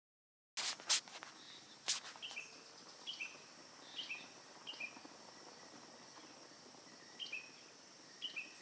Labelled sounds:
Carolina Wren (Thryothorus ludovicianus)
- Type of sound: call
- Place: Monterrey, Nuevo León, Mexico
- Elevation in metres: 750
- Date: 2017-08-13 09:00